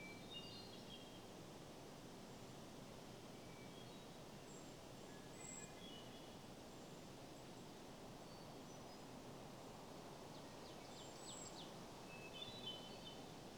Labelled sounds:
Ovenbird (Seiurus aurocapilla)
- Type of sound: song